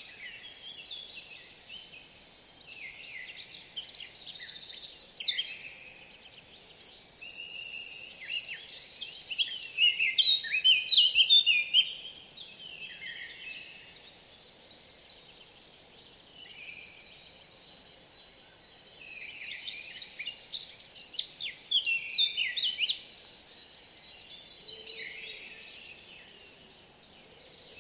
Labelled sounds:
Eurasian Blackcap (Sylvia atricapilla)
- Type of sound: song